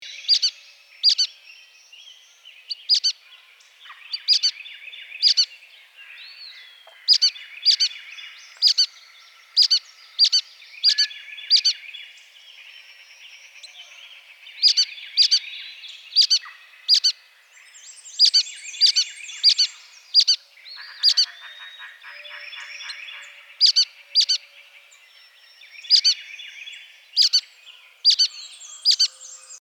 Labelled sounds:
Brown-headed Nuthatch (Sitta pusilla)
- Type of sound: song?
- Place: Buffalo Creek, Ouachita NF, Scott Co., Arkansas, United States
- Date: 2009-04-28 08:00
- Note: song? from a high exposed perch